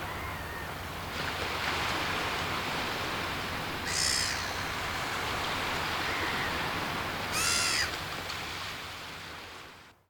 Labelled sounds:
Black-headed Gull (Chroicocephalus ridibundus)
- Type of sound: call